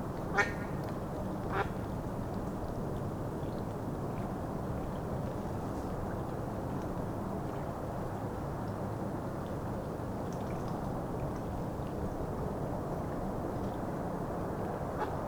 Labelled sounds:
Mallard (Anas platyrhynchos)
- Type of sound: call